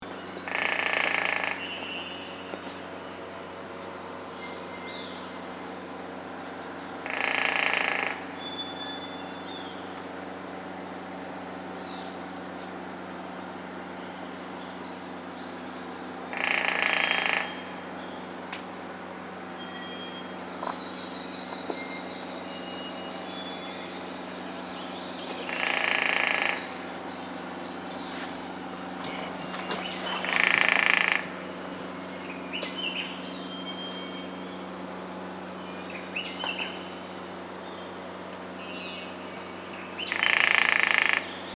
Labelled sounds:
Hairy Woodpecker (Leuconotopicus villosus)
- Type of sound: drumming
- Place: Sendero Los Quetzales, Chiriqui Province, Panama
- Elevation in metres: 2300
- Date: 2009-03-23 08:00